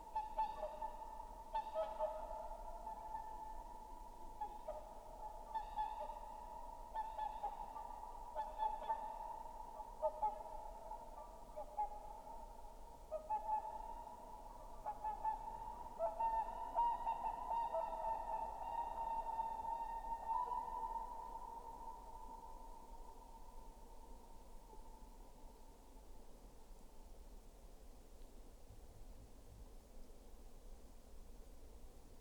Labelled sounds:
Whooper Swan (Cygnus cygnus)
- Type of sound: flight call